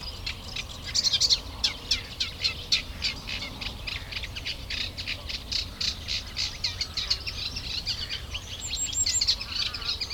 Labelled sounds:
Eurasian Reed Warbler (Acrocephalus scirpaceus)
- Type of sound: song